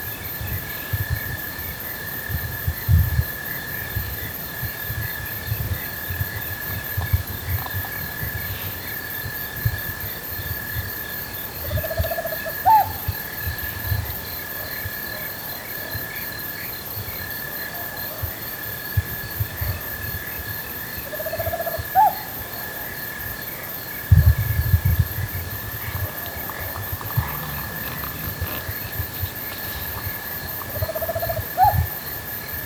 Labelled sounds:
Tropical Screech Owl (Megascops choliba)
- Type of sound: song